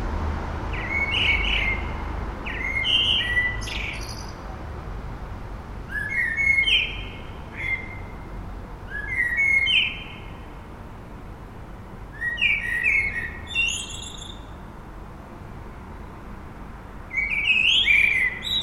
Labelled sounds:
Common Blackbird (Turdus merula)
- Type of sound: song